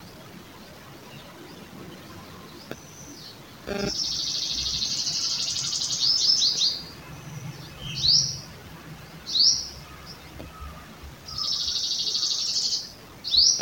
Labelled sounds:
Purple Sunbird (Cinnyris asiaticus)
- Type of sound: call, song
- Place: Jabalpur, Jabalpur, Madhya Pradesh, India
- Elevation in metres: 420
- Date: 2020-02-06 07:00